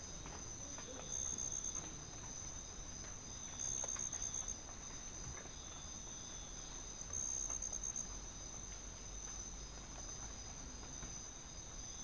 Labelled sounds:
Choco Screech Owl (Megascops centralis)